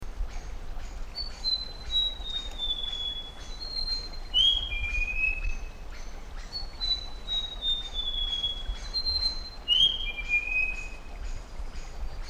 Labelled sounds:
Papuan Logrunner (Orthonyx novaeguineae)
- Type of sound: duet
- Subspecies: victorianus
- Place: "Ambua Lodge" area, Southern Highlands Province, Papua New Guinea
- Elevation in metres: 2400
- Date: 1996-08-11 10:00
- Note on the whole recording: Reference: NG4: 21:15-